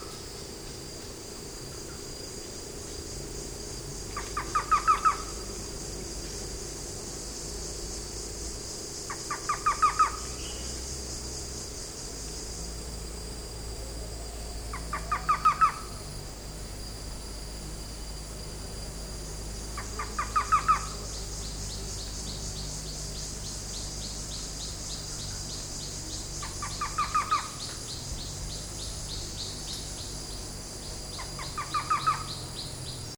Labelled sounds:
Orange-breasted Trogon (Harpactes oreskios)
- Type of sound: song